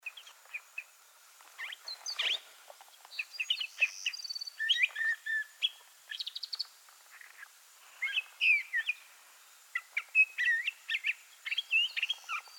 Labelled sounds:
Crissal Thrasher (Toxostoma crissale)
- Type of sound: song
- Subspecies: coloradense
- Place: Clark Mountain, San Bernardino, California, United States
- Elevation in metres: 1700
- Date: 1995-05-27
- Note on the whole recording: 1st recording of this individual; recorded this "morning"; some vocal appropriation including of Green-tailed Towhee tinkle calls?; much sloppy movement by me (sliding down the mountain?); 2nd recording is XC351952